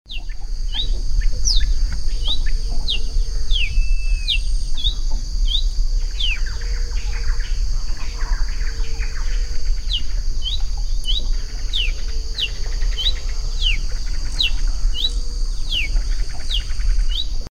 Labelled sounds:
Yellow-billed Cardinal (Paroaria capitata)
- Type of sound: song
- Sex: male
- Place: Rio Claro region, Poconé, Mato Grosso, Brazil
- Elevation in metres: 120
- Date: 2009-05-13 09:00